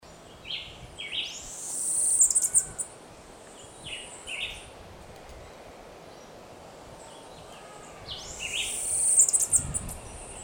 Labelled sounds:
Bananaquit (Coereba flaveola)
- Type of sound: song
- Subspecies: portoricensis
- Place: Cambelache Forest, Puerto Rico
- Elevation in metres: 25
- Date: 2009-03-29 11:00
- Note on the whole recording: Natural song from bird sitting on dead branches under canopy of semi-humid forest